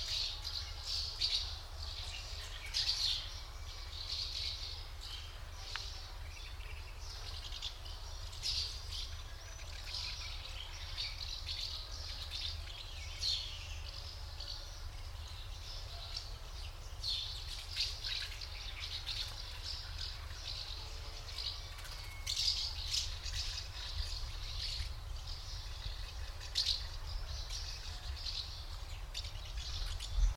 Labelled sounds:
Common House Martin (Delichon urbicum)